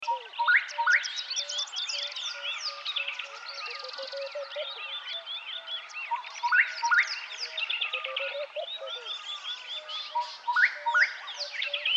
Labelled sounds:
Gorgeous Bushshrike (Telophorus viridis)
- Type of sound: song
- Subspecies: quadricolor
- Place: Mkhuze Game Reserve, Kwazulu-Natal, South Africa
- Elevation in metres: 120
- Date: 2019-11-06 06:19